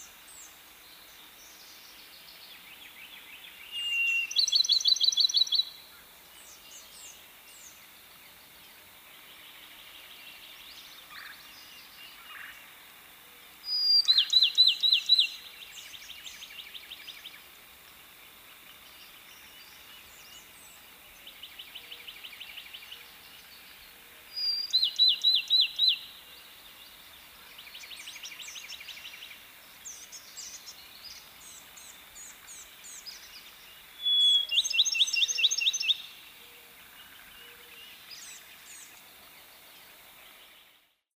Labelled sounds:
Bachman's Sparrow (Peucaea aestivalis)
- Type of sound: song